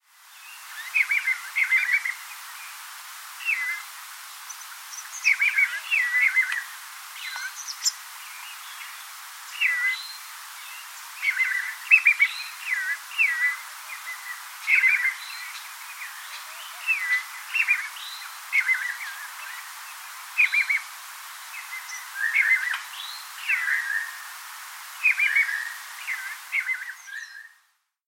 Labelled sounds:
Red-faced Mousebird (Urocolius indicus)
- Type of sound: call
- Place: Willowmore, Western District, Eastern Cape, South Africa
- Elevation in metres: 1000
- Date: 2017-09-15 07:51